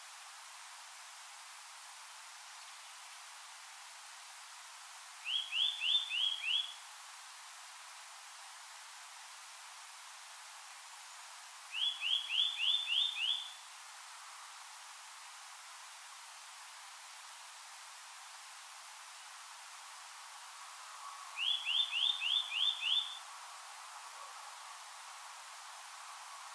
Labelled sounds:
Eurasian Nuthatch (Sitta europaea)
- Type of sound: song